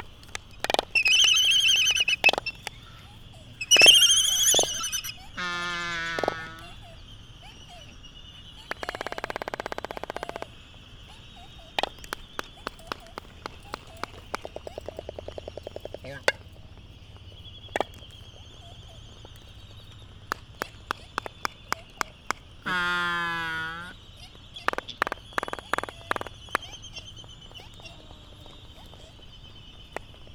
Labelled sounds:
Laysan Albatross (Phoebastria immutabilis)
- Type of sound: call